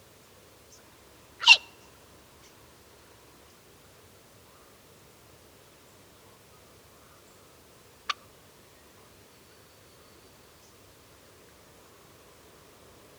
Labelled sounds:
Yellow Wattlebird (Anthochaera paradoxa)
- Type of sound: call
- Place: Bakers Beach, Tasmania, Australia
- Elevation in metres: 10
- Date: 2020-06-24 10:00